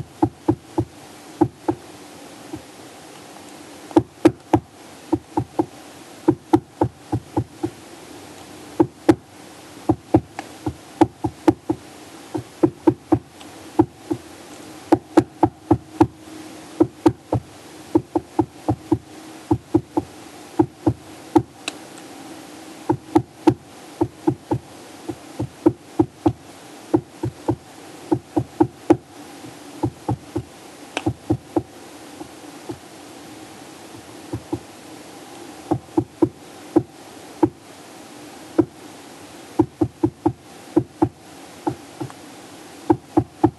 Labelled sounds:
Black Woodpecker (Dryocopus martius)
- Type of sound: drumming